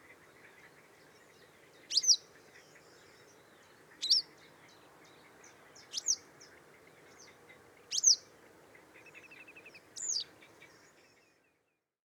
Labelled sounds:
Western Yellow Wagtail (Motacilla flava)
- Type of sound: call